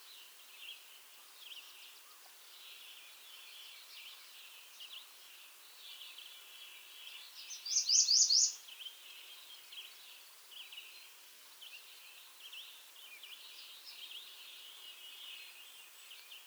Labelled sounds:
American Redstart (Setophaga ruticilla)
- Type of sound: song